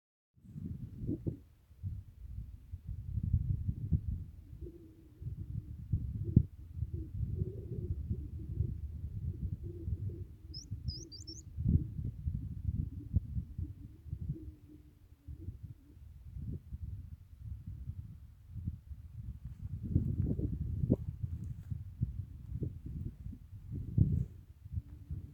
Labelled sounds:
Horned Lark (Eremophila alpestris)
- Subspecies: peregrina
- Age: adult
- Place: Toca, Boyacá, Colombia
- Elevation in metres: 2700
- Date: 2017-10-12 14:30